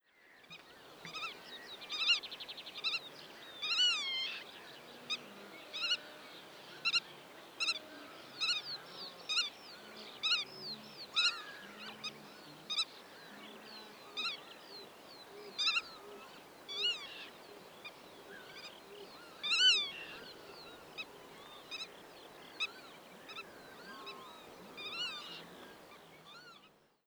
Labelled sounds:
Black-tailed Godwit (Limosa limosa)
- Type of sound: alarm call, flight call
- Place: Laheküla, Hiiumaa vald, Hiiu County, Estonia
- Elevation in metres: 0
- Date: 2022-06-04 06:30